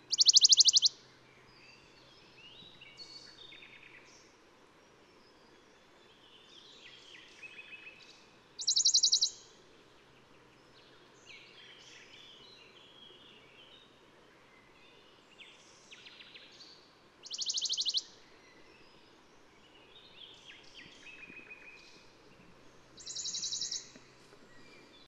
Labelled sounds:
Western Bonelli's Warbler (Phylloscopus bonelli)
- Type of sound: song